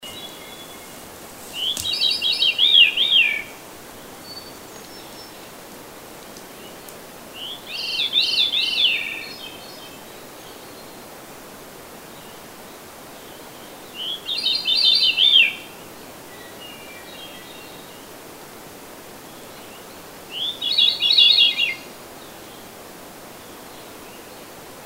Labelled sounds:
Veery (Catharus fuscescens)
- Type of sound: song
- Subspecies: fuscescens
- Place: Cherohala Skyway, Huckleberry Knob, Nantahala National Forest, North Carolina, United States
- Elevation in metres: 1700
- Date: 2010-05-05